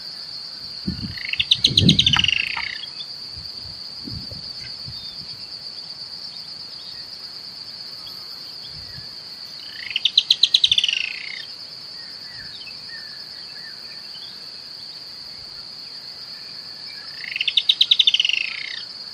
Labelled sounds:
Curve-billed Reedhaunter (Limnornis curvirostris)
- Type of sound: song
- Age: adult
- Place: Mostardas, Mostardas, Rio Grande do Sul, Brazil
- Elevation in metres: 10
- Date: 2021-11-08 7:20